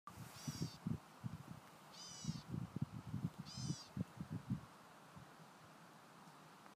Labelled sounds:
Black-capped Gnatcatcher (Polioptila nigriceps)
- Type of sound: call
- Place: Lower Florida Canyon, Pima County, Arizona, United States
- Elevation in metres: 1400
- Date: 2016-01-18 10:30